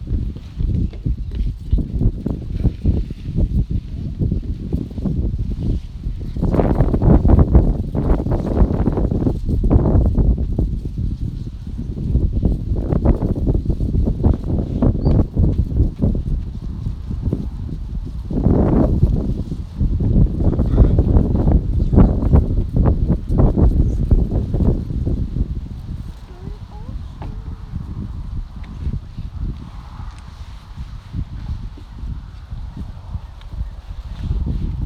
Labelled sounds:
Common Chiffchaff (Phylloscopus collybita)
- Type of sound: call